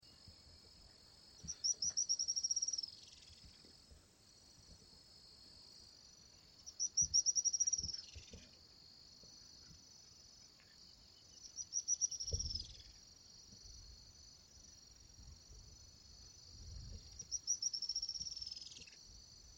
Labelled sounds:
Stripe-crowned Spinetail (Cranioleuca pyrrhophia)
- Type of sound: song
- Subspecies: pyrrhophia
- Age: adult
- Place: Federal, Entre Ríos, Argentina
- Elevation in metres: 60
- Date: 2020-03-15 12:00